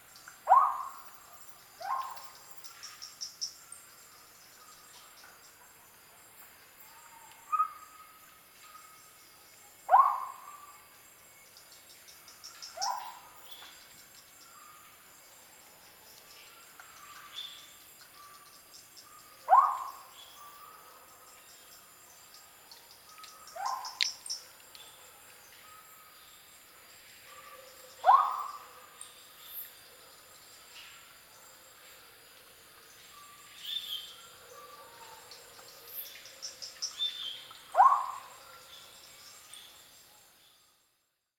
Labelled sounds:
Sunda Scops Owl (Otus lempiji)
- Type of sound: song